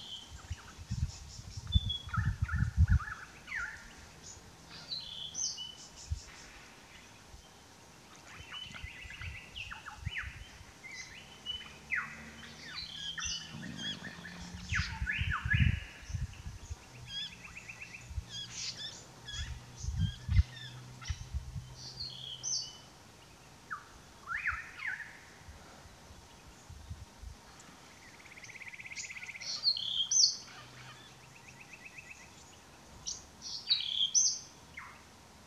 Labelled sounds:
Superb Lyrebird (Menura novaehollandiae)
- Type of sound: song